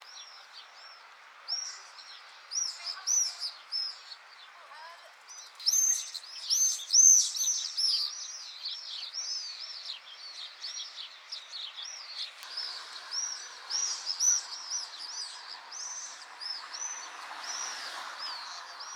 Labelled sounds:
Pallid Swift (Apus pallidus)
- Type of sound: song
- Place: Zaragoza, Zaragoza, Aragón, Spain
- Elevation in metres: 190
- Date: 2015-05-31 20:00